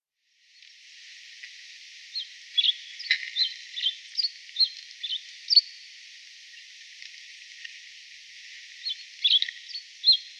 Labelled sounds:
Black-hooded Sierra Finch (Phrygilus atriceps)
- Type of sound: song
- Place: Chiguata area, Peru
- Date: 2009-08-06 06:30
- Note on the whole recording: ID certainty 90%. (Archiv. tape 548 side A track 123 seq. A)